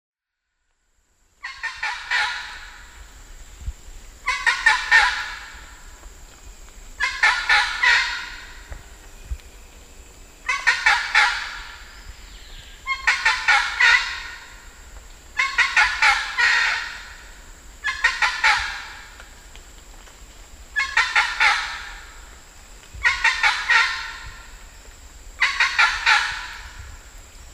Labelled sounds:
Red-throated Caracara (Ibycter americanus)
- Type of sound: call
- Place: Montagne des chevaux - Roura, French Guiana
- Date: 2010-05-02 08:38
- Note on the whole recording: one single bird